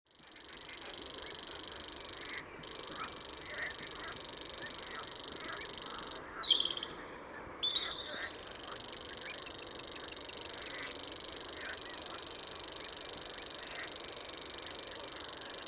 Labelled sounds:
Common Grasshopper Warbler (Locustella naevia)
- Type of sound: song
- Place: Tessenderlo, Limburg, Vlaanderen, Belgium
- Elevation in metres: 20
- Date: 2020-05-08 22:00